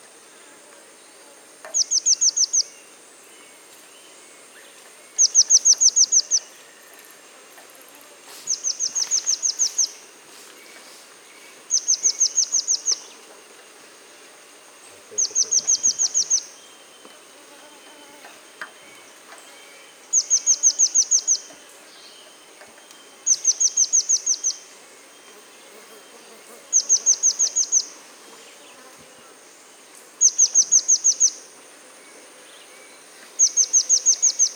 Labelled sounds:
Inambari Gnatcatcher (Polioptila attenboroughi)
- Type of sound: song